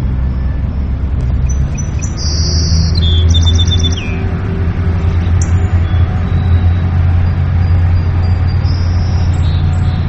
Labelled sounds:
Song Sparrow (Melospiza melodia)
- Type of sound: song